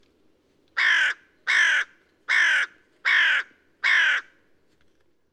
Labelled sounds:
Hooded Crow (Corvus cornix)
- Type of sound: call
- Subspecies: sharpii
- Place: near Akku, Kazakhstan
- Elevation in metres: 170
- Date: 2011-05-13 07:04